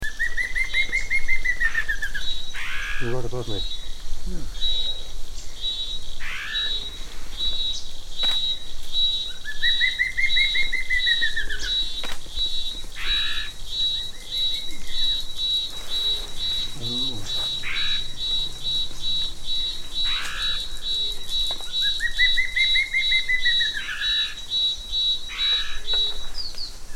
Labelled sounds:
Spot-breasted Antvireo (Dysithamnus stictothorax)
- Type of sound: call, song
- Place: 4x4 Trail, Reserva Ecológica de Guapiaçu, RJ, Brazil
- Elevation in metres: 190
- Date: 2014-09-09 07:42